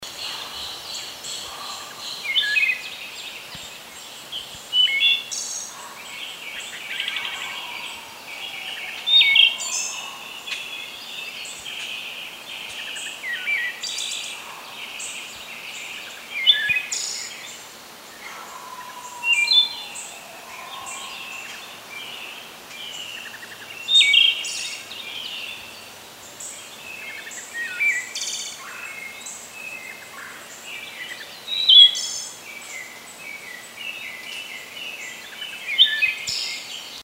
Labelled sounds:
Wood Thrush (Hylocichla mustelina)
- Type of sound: song
- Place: Knoxville, Tennessee, United States
- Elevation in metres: 100
- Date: 2012-04-30